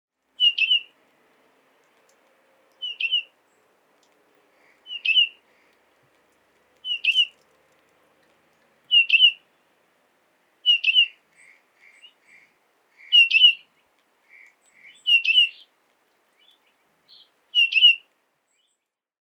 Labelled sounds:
Red-headed Bullfinch (Pyrrhula erythrocephala)
- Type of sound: song
- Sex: male
- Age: adult
- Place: Lower Yadong, Rikaze Shi, Xizang Zizhiqu, China
- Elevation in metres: 3200
- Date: 2020-10-13 09:30